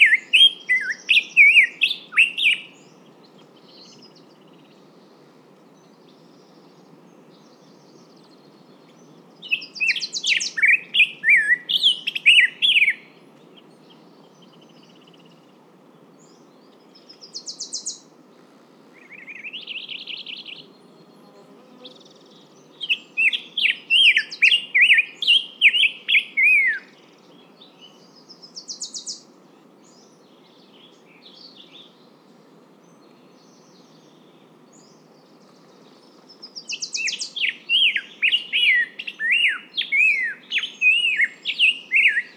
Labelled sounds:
Black-headed Grosbeak (Pheucticus melanocephalus)
- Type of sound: song